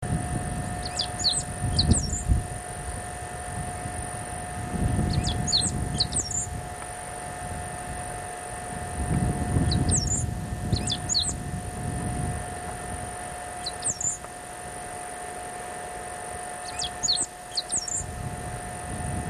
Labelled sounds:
Pampa Finch (Embernagra platensis)
- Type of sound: song
- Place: Brazil Estância Santa Maria - Jaguarão, Rio Grande do Sul, Brazil
- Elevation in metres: 25